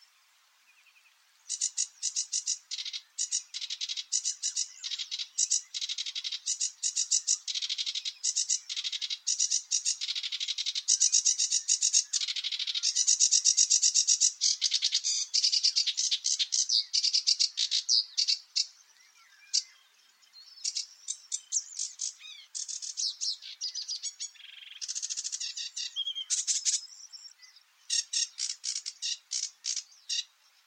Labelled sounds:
Sedge Warbler (Acrocephalus schoenobaenus)
- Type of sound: song